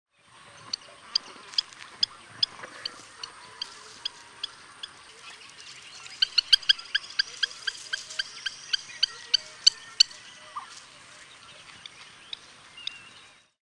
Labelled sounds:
Spur-winged Lapwing (Vanellus spinosus)
- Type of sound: call
- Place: Kombo Central, West Coast Region, Gambia
- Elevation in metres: 20
- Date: 2018-06-17 08:45